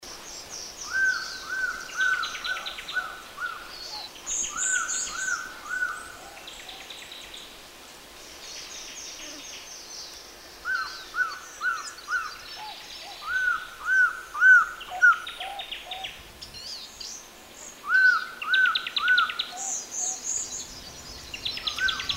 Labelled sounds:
Running Coua (Coua cursor)
- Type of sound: song
- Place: Parc Mosa, Ifaty, Toliara, Madagascar
- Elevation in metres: 20
- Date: 2013-11-28 10:30